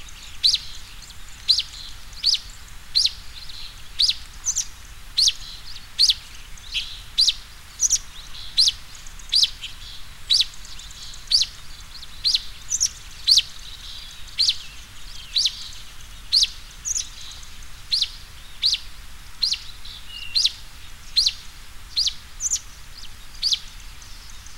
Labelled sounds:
Black-throated Saltator (Saltatricula atricollis)
- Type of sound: call